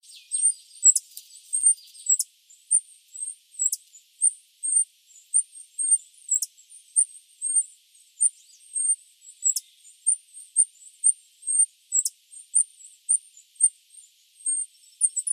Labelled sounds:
Grey-chinned Hermit (Phaethornis griseogularis)
- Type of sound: song
- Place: Vilcabamba, Loja, Ecuador
- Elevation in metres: 1300
- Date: 2014-12-14 15:00